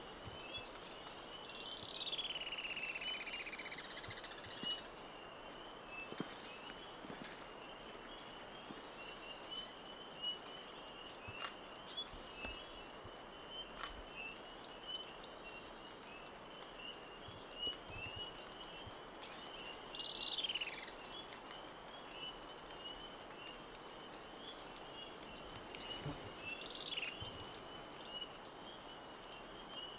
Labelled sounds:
White-banded Tyrannulet (Mecocerculus stictopterus)
- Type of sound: song, subsong
- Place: Corani pipeline road, Chapare, Cochabamba Department, Bolivia
- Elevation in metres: 3300
- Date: 2021-04-05 09:32
- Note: three different songs, in a mixed species feeding group